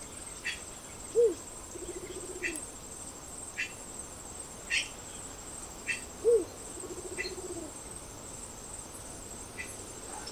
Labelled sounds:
Mourning Collared Dove (Streptopelia decipiens)